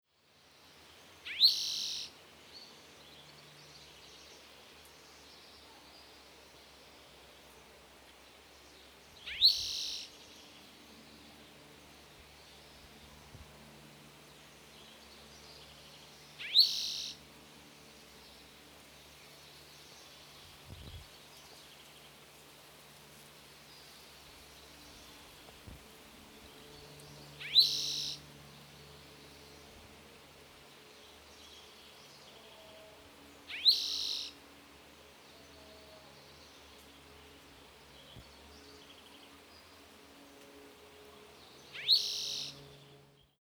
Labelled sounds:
Spotted Towhee (Pipilo maculatus)
- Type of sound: song
- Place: Caswell Memorial State Park, San Joaquin, California, United States
- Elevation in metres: 30
- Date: 2019-06-01 13:00
- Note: Singing from just above dense vegetation. Edited in Audacity. High filter pass, fad out and and fade in used